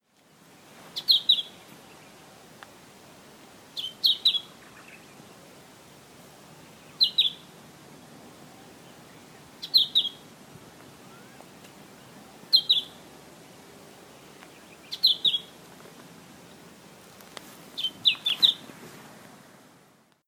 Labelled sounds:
Grey Sunbird (Cyanomitra veroxii)
- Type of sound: song
- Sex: male
- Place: Lake Jilore, Kilifi County, Kenya
- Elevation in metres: 30
- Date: 2017-08-28 11:30
- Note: Bird seen perched 2m high in scrub, on higher land north of the lake bed